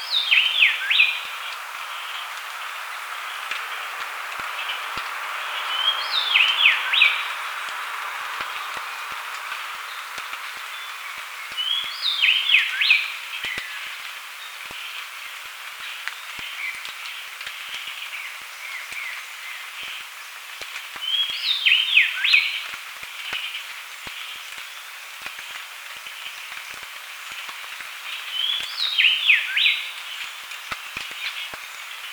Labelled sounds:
Spot-breasted Wren (Pheugopedius maculipectus)
- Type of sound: song